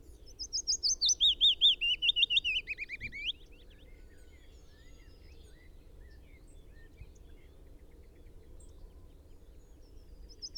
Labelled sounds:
Willow Warbler (Phylloscopus trochilus)
- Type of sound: song